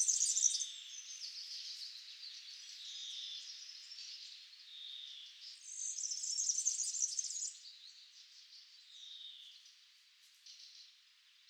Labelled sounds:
European Serin (Serinus serinus)
- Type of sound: song